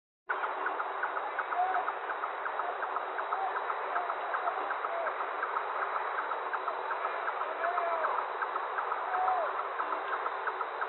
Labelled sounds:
Red-necked Nightjar (Caprimulgus ruficollis)
- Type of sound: song